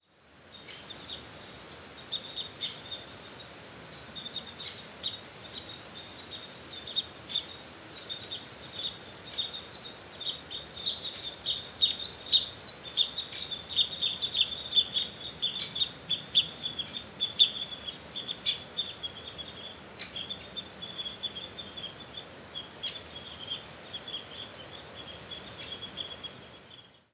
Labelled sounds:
Parrot Crossbill (Loxia pytyopsittacus)
- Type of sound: flight call
- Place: Bullmark, Umeå Municipality, Västerbotten County, Sweden
- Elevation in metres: 70
- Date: 2023-09-27 10:00
- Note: SNR 35dB (ISO/ITU). Call type N21